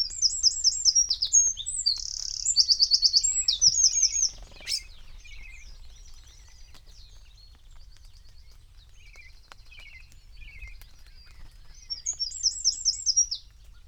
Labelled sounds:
Eurasian Wren (Troglodytes troglodytes)
- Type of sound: song